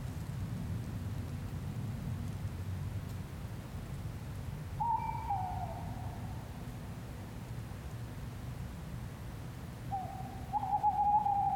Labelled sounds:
Tawny Owl (Strix aluco)
- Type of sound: song